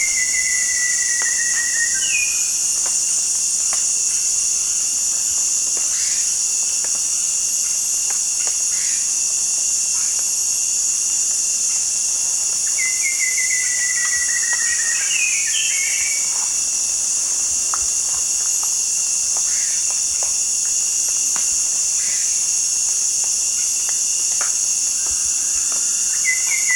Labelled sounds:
Yellowish Bulbul (Hypsipetes everetti)
- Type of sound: song
- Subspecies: everetti
- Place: PICOP, Philippines
- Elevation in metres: 150
- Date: 2014-03-26 08:05